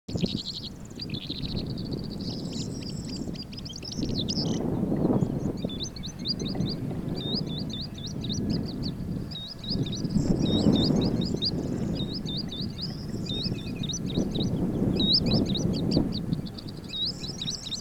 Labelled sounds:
Calandra Lark (Melanocorypha calandra)
- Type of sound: song
- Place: Llanos de Cáceres y Sierra de Fuentes (near Cáceres), Cáceres, Extremadura, Spain
- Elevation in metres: 400
- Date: 2019-03-23 11:24